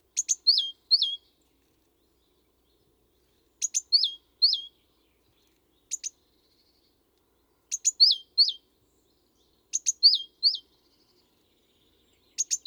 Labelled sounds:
Great Tit (Parus major)